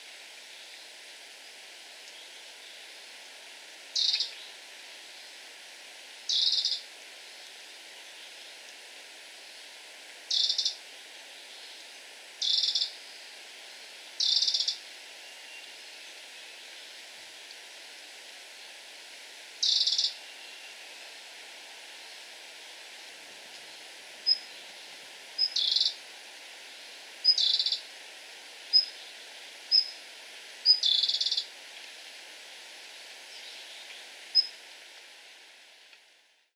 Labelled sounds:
Little Pied Flycatcher (Ficedula westermanni)